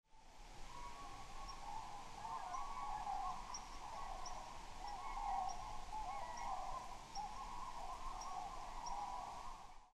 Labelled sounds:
European Stonechat (Saxicola rubicola)
- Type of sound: call
- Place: Akcja Siemianowka Bird Ringing Station (near Siemianowka), Podlaskie Voivodeship, Poland
- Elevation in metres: 150
- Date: 2020-10-01 06:00